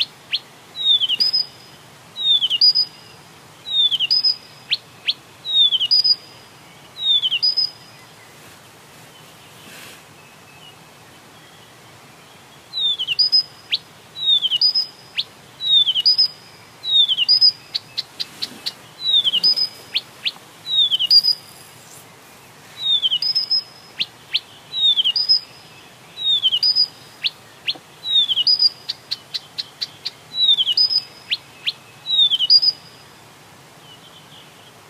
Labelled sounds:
Blyth's Reed Warbler (Acrocephalus dumetorum)
- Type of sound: song